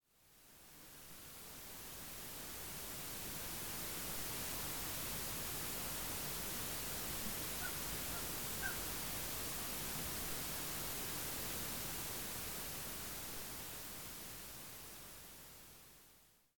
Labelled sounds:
Eurasian Coot (Fulica atra)
- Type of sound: nocturnal flight call
- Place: Small Isles, Highland Council, Scotland, United Kingdom
- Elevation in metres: 10
- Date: 2024-04-29 02:57